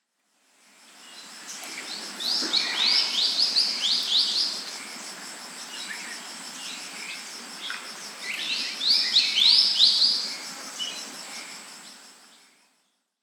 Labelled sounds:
Scarlet Minivet (Pericrocotus speciosus)
- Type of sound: song
- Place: near Haew Suwat Waterfall, Khao Yai National Park, Thailand
- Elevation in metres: 650
- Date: 2016-04-27 07:00